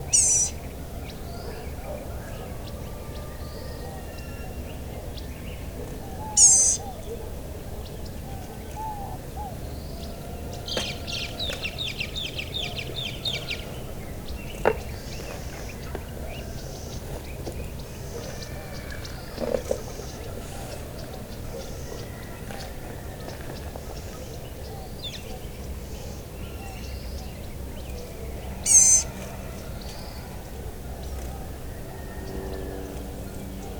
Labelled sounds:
Blue-grey Gnatcatcher (Polioptila caerulea)
- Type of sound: call
- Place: Tres de Mayo, Emiliano Zapata, Morelos, Mexico
- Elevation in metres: 1500
- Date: 2021-01-24 07:00
- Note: mic parabólico MA1Len 13" en Tascam dr 40X